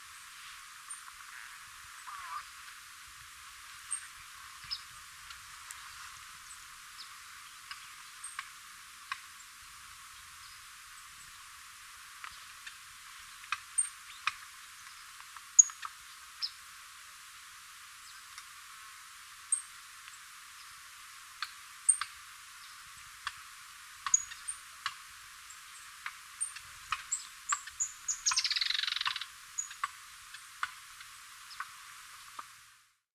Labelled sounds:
Slender-billed Finch (Xenospingus concolor)
- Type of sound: song?